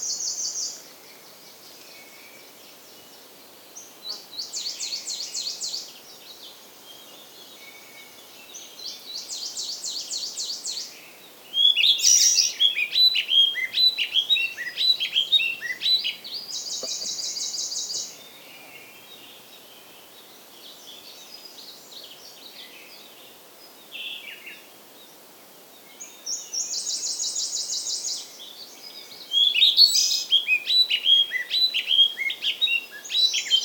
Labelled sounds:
Green-backed Flycatcher (Ficedula elisae)
- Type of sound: song